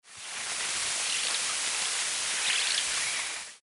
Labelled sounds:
Andean Swallow (Orochelidon andecola)
- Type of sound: song
- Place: PN Lauca-Las Cuevas, Parinacota, I Region, Chile
- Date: 2001-07-30